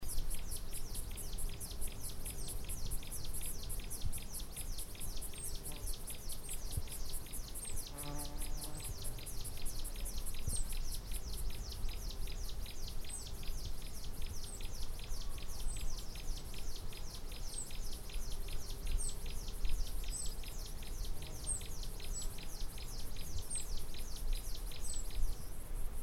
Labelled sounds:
Chinese Leaf Warbler (Phylloscopus yunnanensis)
- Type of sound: song
- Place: Anjiagou Village, Taiyuan, Shanxi, China
- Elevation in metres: 1500
- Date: 2022-06-12 16:30